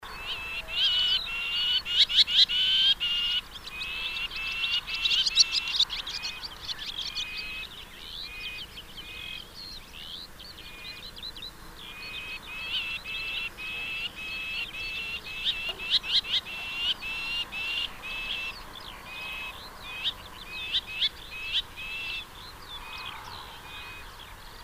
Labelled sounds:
Common Whitethroat (Curruca communis)
- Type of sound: alarm male
- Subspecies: volgensis
- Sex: male
- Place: Janowica village, Poland
- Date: 2010-05-08 11:00
- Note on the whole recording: subspecies is probable